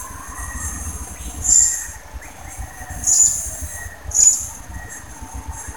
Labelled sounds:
Blue-crowned Hanging Parrot (Loriculus galgulus)
- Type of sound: flight call
- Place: Johor (near Mersing), Johor, Malaysia
- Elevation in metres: 0
- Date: 2017-08-20 08:30